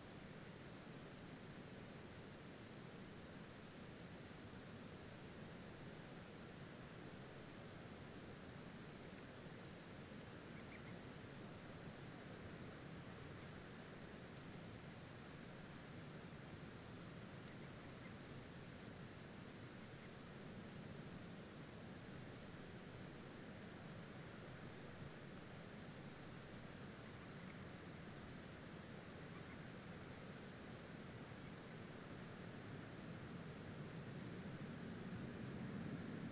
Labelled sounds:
Common Moorhen (Gallinula chloropus)
- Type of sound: nocturnal flight call